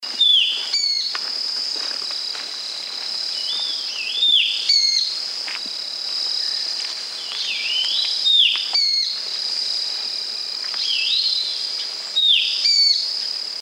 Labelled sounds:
Common Smoky Honeyeater (Melipotes fumigatus)
- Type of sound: song
- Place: 'Ambua Lodge', Southern Highlands, Papua New Guinea
- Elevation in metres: 850
- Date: 1990-07-07 07:00